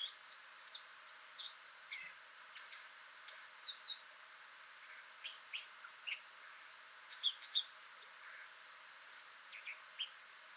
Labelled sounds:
White-throated Dipper (Cinclus cinclus)
- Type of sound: song